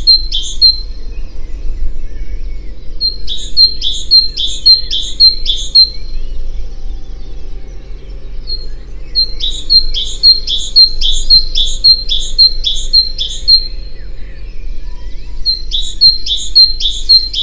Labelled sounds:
Great Tit (Parus major)
- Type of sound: dawn song